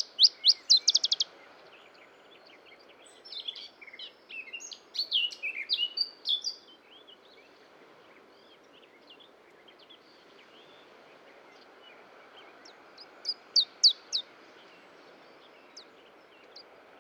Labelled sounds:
Iberian Chiffchaff (Phylloscopus ibericus)
- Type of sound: song